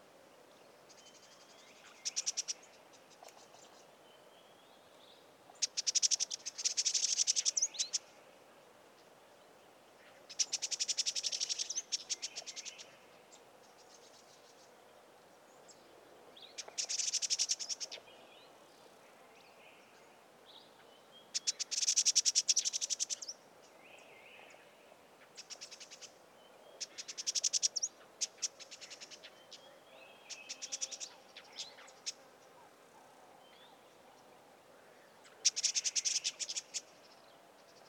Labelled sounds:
Karoo Scrub Robin (Cercotrichas coryphoeus)
- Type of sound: alarm call